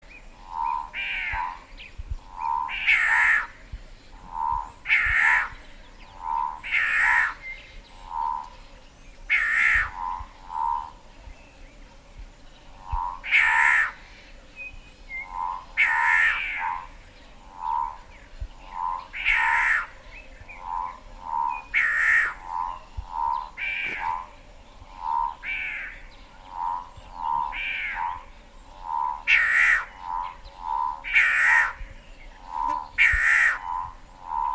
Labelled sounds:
Tropical Boubou (Laniarius major)
- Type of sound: call
- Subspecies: mossambicus
- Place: Save Valley Conservancy, Zimbabwe
- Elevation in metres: 550
- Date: 2013-03-27 07:35